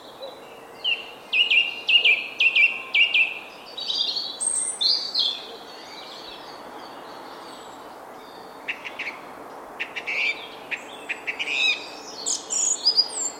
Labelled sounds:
Song Thrush (Turdus philomelos)
- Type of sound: song